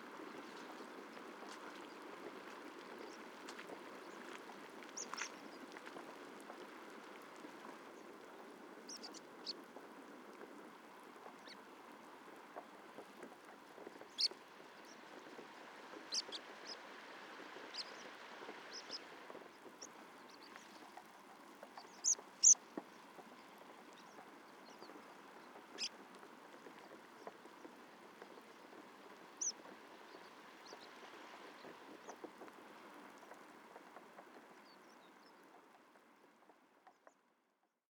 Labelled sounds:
Water Pipit (Anthus spinoletta)
- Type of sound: call